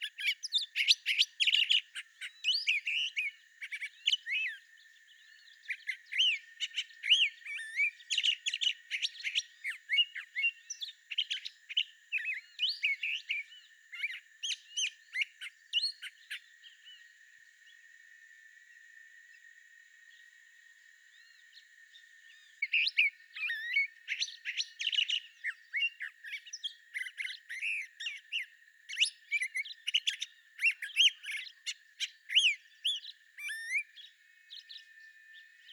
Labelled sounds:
Curve-billed Thrasher (Toxostoma curvirostre)
- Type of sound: song